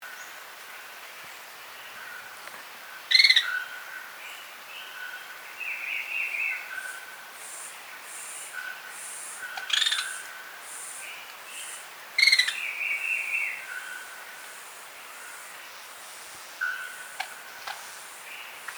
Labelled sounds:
Eye-ringed Tody-Tyrant (Hemitriccus orbitatus)
- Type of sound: call
- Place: Green Trail, Reserva Ecológica de Guapiaçu, RJ, Brazil
- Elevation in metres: 170
- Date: 2017-09-12 11:30
- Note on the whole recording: Foraging in mid-canopy of mature Atlantic rain forest, about 30ft from me. Same bird as XC388137